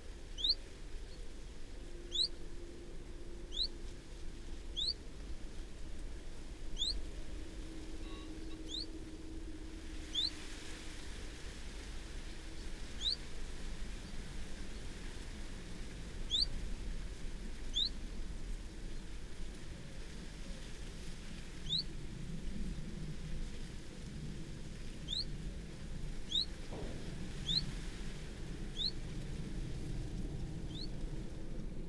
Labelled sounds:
Common Chiffchaff (Phylloscopus collybita)
- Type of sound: call